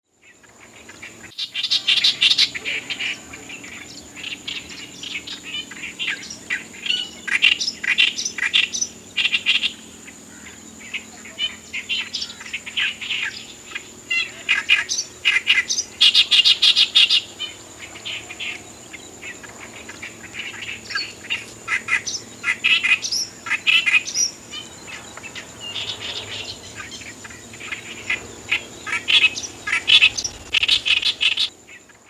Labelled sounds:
Clamorous Reed Warbler (Acrocephalus stentoreus)
- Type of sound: song
- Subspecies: brunnescens
- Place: Chashma Barrage, Pakistan
- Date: 1996-07-16